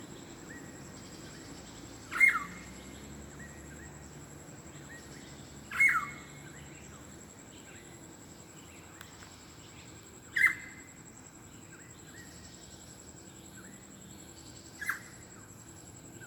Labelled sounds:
Little Friarbird (Philemon citreogularis)
- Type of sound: dawn song
- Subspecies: sordidus
- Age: adult
- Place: Nightcliff, Darwin Municipality, Northern Territory, Australia
- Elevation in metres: 10
- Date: 2021-11-19 05:41
- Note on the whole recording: predawn song